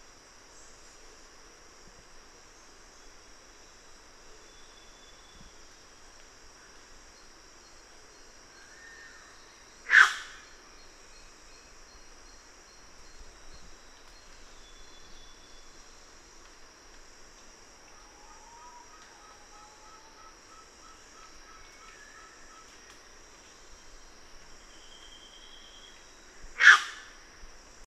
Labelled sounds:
Trumpet Manucode (Phonygammus keraudrenii)
- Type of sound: call